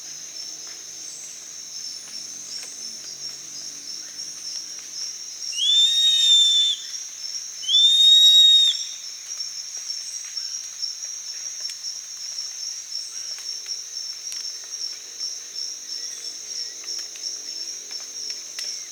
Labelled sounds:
Mantled Hawk (Pseudastur polionotus)
- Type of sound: song